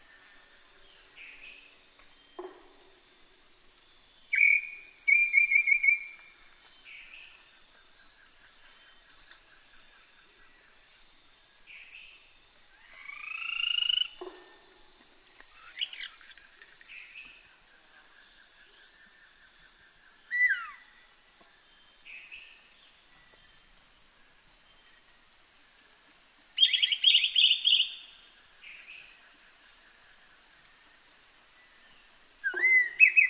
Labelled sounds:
Lawrence's Thrush (Turdus lawrencii)
- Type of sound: song